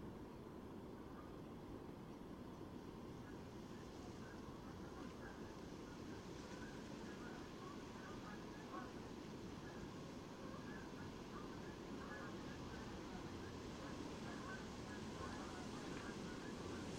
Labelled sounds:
Canada Goose (Branta canadensis)
- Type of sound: nocturnal flight call